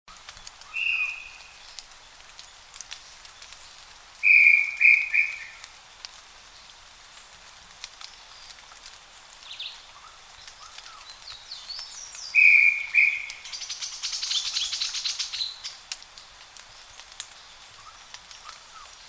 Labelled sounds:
Brown Tinamou (Crypturellus obsoletus)
- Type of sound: song
- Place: Fazenda Santa Rita, Parque Nacional da Serra do Itajaí, Indaial, Santa Catarina, Brazil
- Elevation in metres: 740
- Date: 2009-10-22